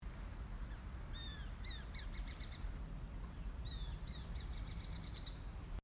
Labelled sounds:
Besra (Accipiter virgatus)
- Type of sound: call
- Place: Doumen-Hiking Trail, Kinmen, Taiwan
- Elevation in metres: 40
- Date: 2016-12-31 07:00